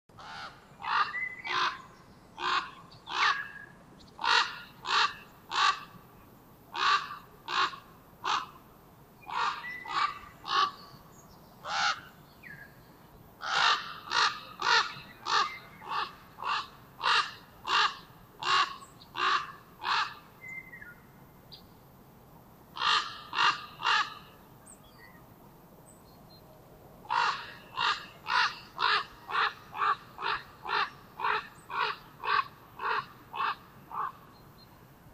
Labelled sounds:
Northern Raven (Corvus corax)
- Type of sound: call
- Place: Oder-Spree (near Spreenhagen), Brandenburg, Germany
- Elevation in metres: 40
- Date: 2019-07-07 06:03